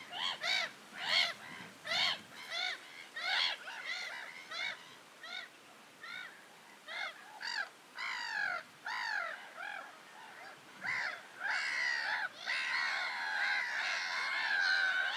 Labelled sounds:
Black-headed Gull (Chroicocephalus ridibundus)